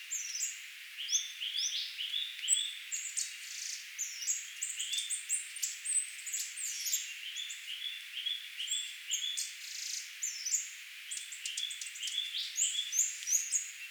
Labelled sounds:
Grey Cuckooshrike (Ceblepyris caesius)
- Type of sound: call
- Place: Funo camp, Chita Forest, southern Udzungwa Scarp, Tanzania
- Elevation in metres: 896
- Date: 2019-07-05 15:19